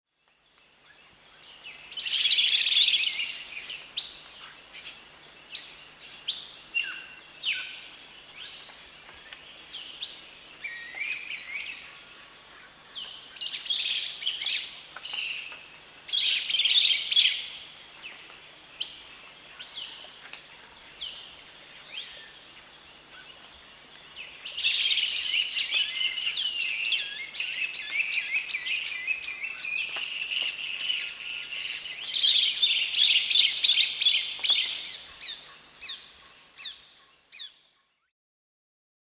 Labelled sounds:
Dusky Broadbill (Corydon sumatranus)
- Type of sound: call
- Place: Malua Forest Reserve, Sabah, Borneo, Malaysia
- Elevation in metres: 240